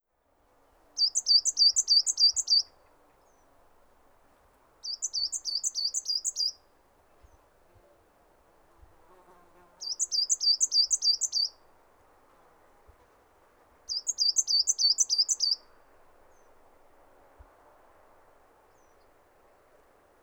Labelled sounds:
Coal Tit (Periparus ater)
- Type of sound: song
- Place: Camín Real de la Mesa (near La Peral), Asturias, Principado de Asturias, Spain
- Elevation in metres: 1600
- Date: 2023-04-16 13:00